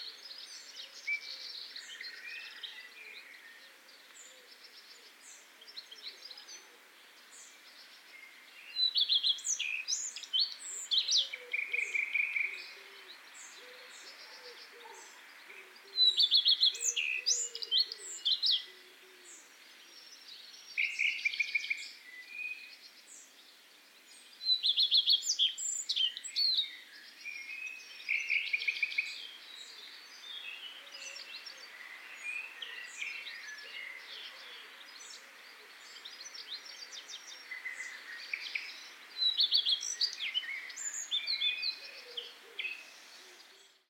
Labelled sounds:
Common Redstart (Phoenicurus phoenicurus)
- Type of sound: song